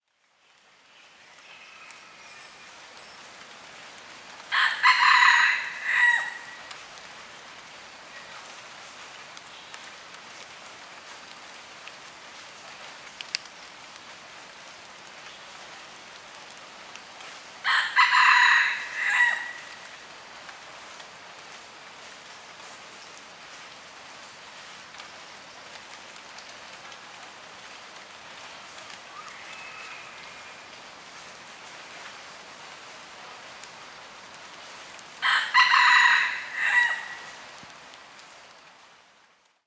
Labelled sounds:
Red Junglefowl (Gallus gallus)
- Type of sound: song
- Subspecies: spadiceus
- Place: BirdLife International (Asia) Office, Singapore
- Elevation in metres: 10
- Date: 2020-12-17 17:30